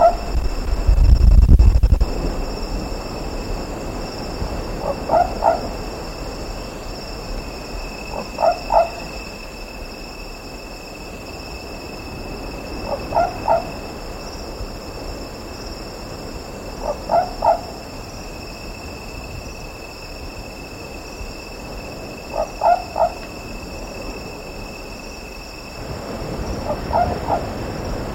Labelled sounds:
Christmas Boobook (Ninox natalis)
- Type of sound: song